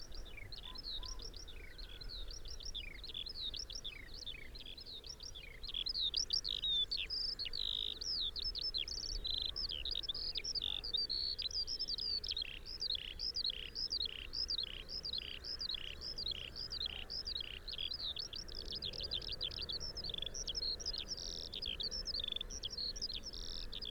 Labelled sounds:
Eurasian Skylark (Alauda arvensis)
- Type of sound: song
- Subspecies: arvensis
- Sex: male
- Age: adult
- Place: Ryedale District, (near West Lutton), North Yorkshire, England, United Kingdom
- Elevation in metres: 90
- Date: 2021-05-13 06:29
- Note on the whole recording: Skylark song ... dpa 4060s in a parabolic to MixPre3 ... background noise